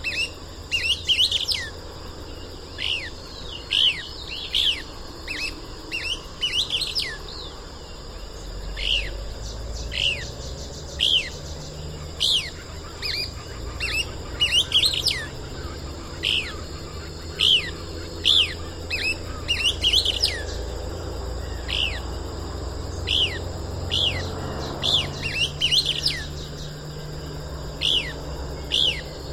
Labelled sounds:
Couch's Kingbird (Tyrannus couchii)
- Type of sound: song